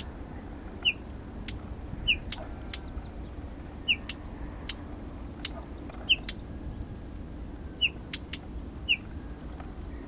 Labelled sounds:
Whinchat (Saxicola rubetra)
- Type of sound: alarm call